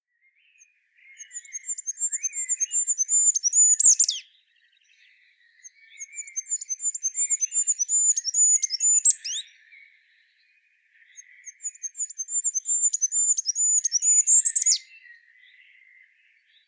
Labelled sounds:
Goldcrest (Regulus regulus)
- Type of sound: song
- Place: Essen-Werden, Ruhrgebiet, Nordrhein-Westfalen, Germany
- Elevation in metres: 90
- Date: 2016-04-12 16:29